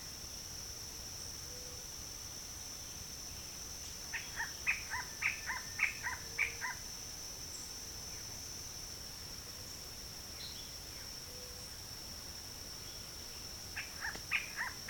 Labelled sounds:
Jet Antbird (Cercomacra nigricans)